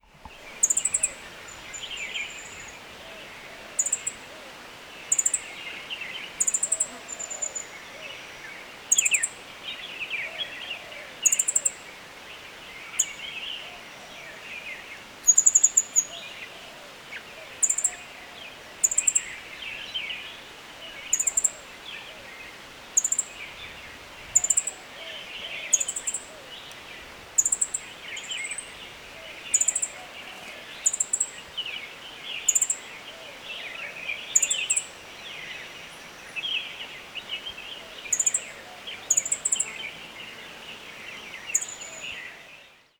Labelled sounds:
Red Fody (Foudia madagascariensis)
- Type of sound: call
- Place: Black River Gorges National Park, Savanne District, Mauritius
- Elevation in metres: 650
- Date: 2017-10-03 08:20